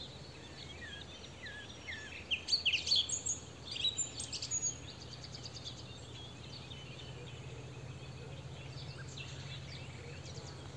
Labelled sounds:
Song Thrush (Turdus philomelos)
- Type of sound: song